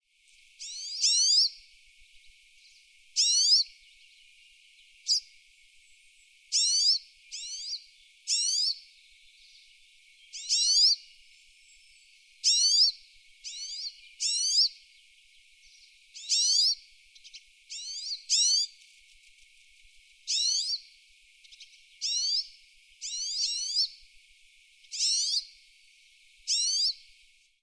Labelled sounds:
Pine Siskin (Spinus pinus)
- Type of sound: call
- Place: Rivière Éternité, Saguenay, Quebec, Canada
- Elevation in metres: 15
- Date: 2007-05-22 05:51